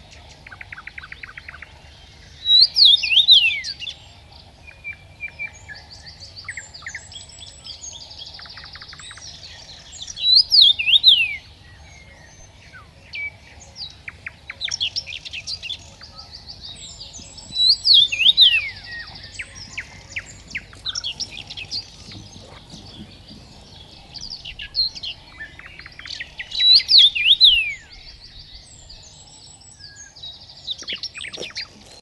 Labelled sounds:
Common Rosefinch (Carpodacus erythrinus)
- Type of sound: call